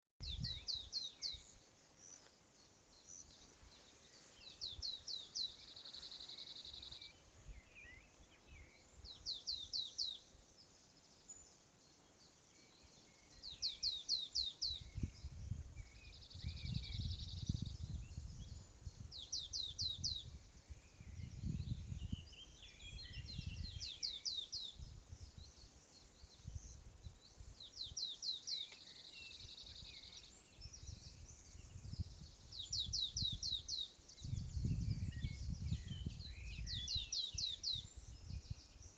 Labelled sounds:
Marsh Tit (Poecile palustris)
- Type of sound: song
- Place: Cesarò, Provincia di Messina, Sicilia, Italy
- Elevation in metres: 1500
- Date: 2020-05-24 11:00
- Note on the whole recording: Wood of Fagus sylvatica. Sunny day